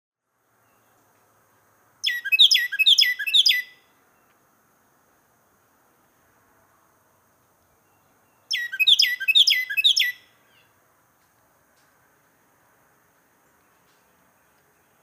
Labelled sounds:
Carolina Wren (Thryothorus ludovicianus)
- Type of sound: song
- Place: Oak Hammock Trail, Merritt Island NWR, Brevard County, Florida, United States
- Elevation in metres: 0
- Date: 2018-09-16 07:12